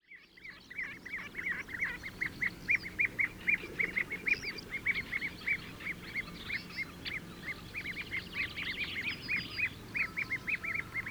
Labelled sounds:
Common Ringed Plover (Charadrius hiaticula)
- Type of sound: call, song
- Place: Sandemar, Sweden
- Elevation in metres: 10
- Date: 2023-05-07 09:30